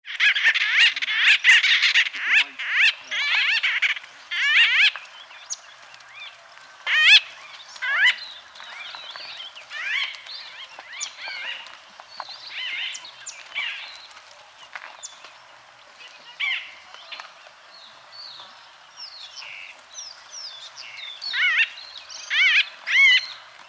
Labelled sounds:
White-fronted Bee-eater (Merops bullockoides)
- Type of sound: call
- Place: Oldonyosambu, Arusha, Tanzania
- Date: 2019-10-30 15:00
- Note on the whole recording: Interaction calls